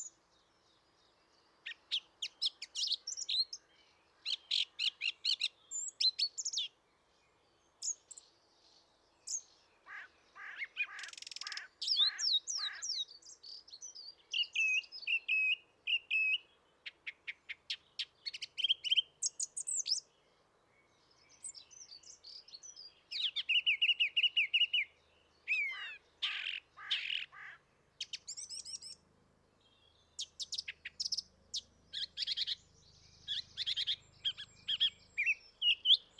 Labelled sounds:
Song Thrush (Turdus philomelos)